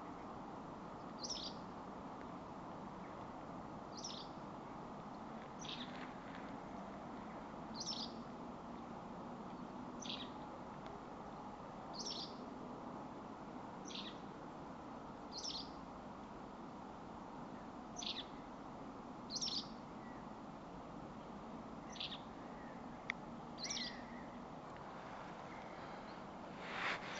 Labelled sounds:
White Wagtail (Motacilla alba)
- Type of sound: call